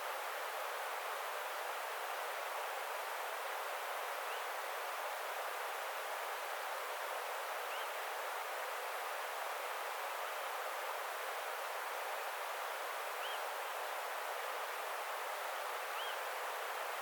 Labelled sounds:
Tawny Owl (Strix aluco)
- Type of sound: song